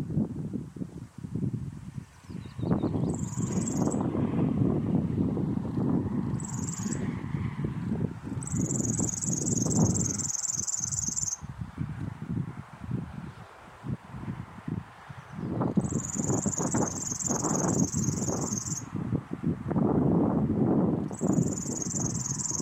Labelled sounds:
River Warbler (Locustella fluviatilis)
- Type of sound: song